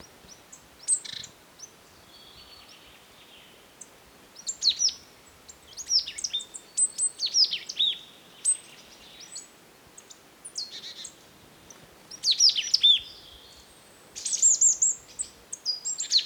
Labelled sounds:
Marsh Tit (Poecile palustris)
- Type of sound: call, song
- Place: Haaksbergen, Haaksbergen, Overijssel, Netherlands
- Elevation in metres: 40
- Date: 2019-03-24 11:10